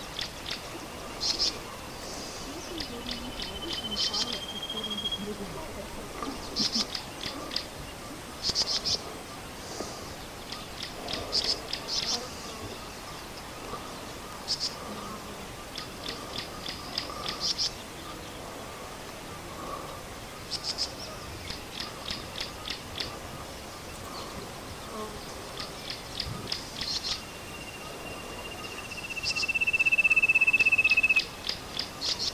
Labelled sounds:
Green-backed Camaroptera (Camaroptera brachyura)